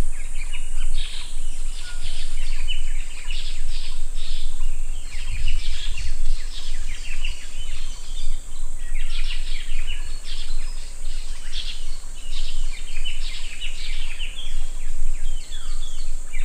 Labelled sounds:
Sultan Tit (Melanochlora sultanea)
- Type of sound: call